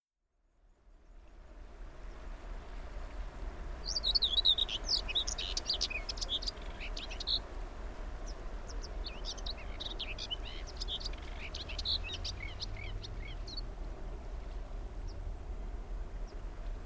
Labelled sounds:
Common Whitethroat (Curruca communis)
- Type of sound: song
- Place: Bangor, North Down, Northern Ireland, United Kingdom
- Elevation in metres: 20
- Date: 2014-04-28 06:30
- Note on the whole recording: Song from a fairly recently arrived male. This bird continued to sing in the same area - a narrow strip of coastal scrub that held just one pair of Whitethroats - until the middle of July. The bursts are typical of the species: fast and scratchy volatile outpourings which defy a handy description. In fact, this male's bursts are quite variable. For example, although most deliveries are from two seconds to five seconds in length, that from 0:19 lasts for eight seconds. Background species include a pair of Grey Wagtails (breeding nearby) at 0:08 and single calls from one of the pair at 0:15 and 0:16. A Common Sandpiper can be heard at 0:26 and 0:43. Probably the same individual remained in the area and bred. Over two months later - on 5 July 2014 - another recording was made of the song. That recording is XC256109. In comparison to XC256108, the July song bursts are shorter and more succinct. Further discussion of the two recordings are detailed at XC256109